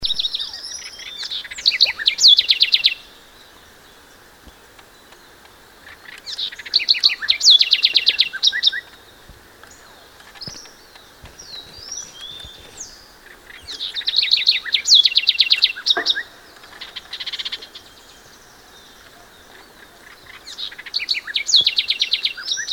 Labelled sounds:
House Wren (Troglodytes aedon)
- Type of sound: song
- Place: Vereda Rusa, Miraflores, Boyacá, Colombia
- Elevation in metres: 1574
- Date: 2015-10-15 06:43